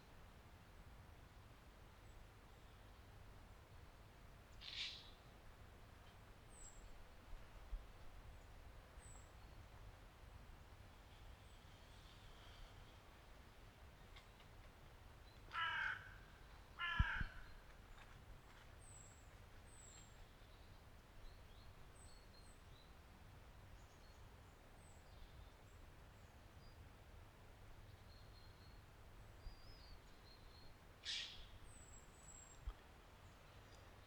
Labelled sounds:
Carrion Crow (Corvus corone)
- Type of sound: call